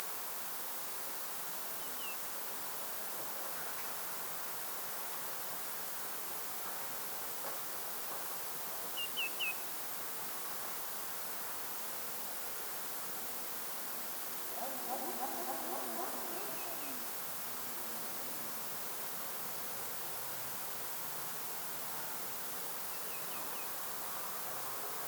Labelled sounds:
Common Greenshank (Tringa nebularia)
- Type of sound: nocturnal flight call
- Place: Amersfoort, Amersfoort, Utrecht, Netherlands
- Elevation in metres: 30
- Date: 2022-07-30 00:02